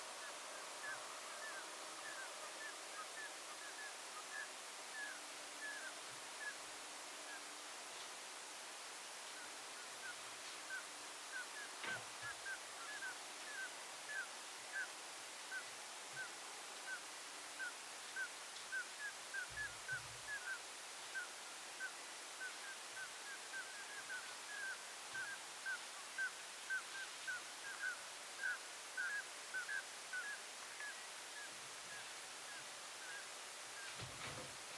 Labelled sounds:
Common Scoter (Melanitta nigra)
- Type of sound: nocturnal flight call
- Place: Augan, Morbihan, Bretagne, France
- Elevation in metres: 90
- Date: 2020-04-02 22:30